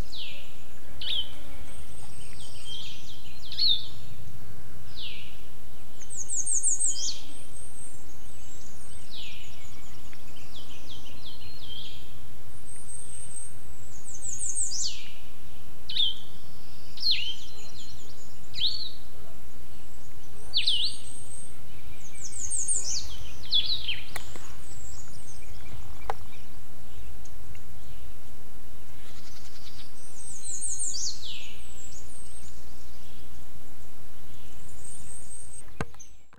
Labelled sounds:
Blue-headed Vireo (Vireo solitarius)
- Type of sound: song